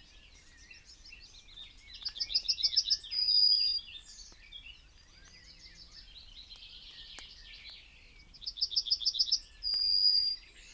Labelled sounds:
Yellowhammer (Emberiza citrinella)
- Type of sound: song